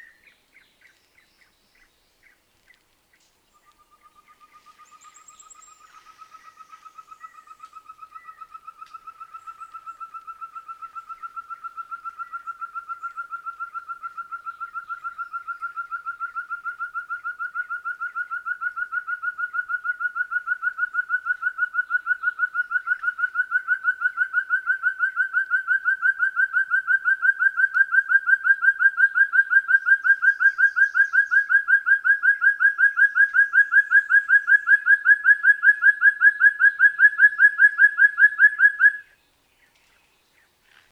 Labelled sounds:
Barred Antthrush (Chamaeza mollissima)
- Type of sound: song